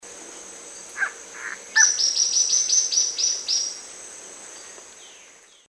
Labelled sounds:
Plain Xenops (Xenops minutus)
- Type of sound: song
- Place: Cristalino Jungle Lodge, MT, Brazil
- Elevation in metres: 260
- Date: 2003-04-06 08:43
- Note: terra firme forest with bamboo